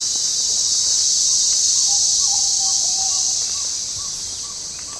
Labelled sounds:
Short-billed Pigeon (Patagioenas nigrirostris)
- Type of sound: call, song
- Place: Pipeline Road, Panama
- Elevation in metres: 70
- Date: 2014-07-25 09:30